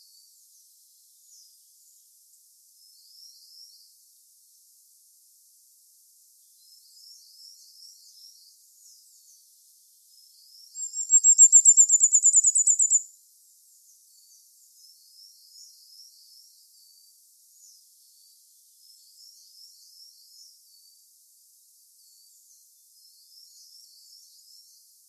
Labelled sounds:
Common Firecrest (Regulus ignicapilla)
- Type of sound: song